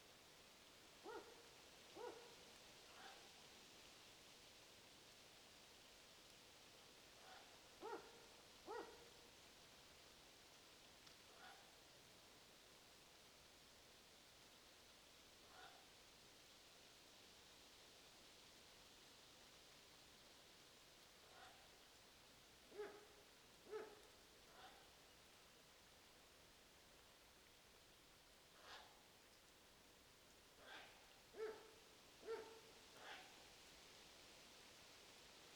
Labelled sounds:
Ural Owl (Strix uralensis)